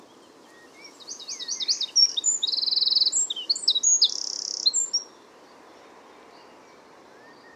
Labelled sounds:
Eurasian Wren (Troglodytes troglodytes)
- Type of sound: song
- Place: Pont-audemer : Esat Papillons Blancs (La Véronne) (near Pont-Audemer), Eure, Normandie, France
- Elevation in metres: 10
- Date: 2024-04-20 11:20